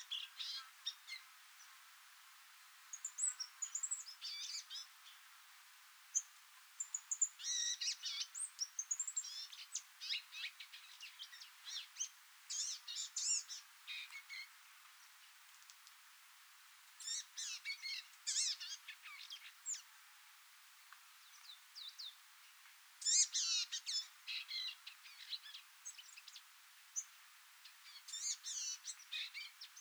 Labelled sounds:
Blue-grey Gnatcatcher (Polioptila caerulea)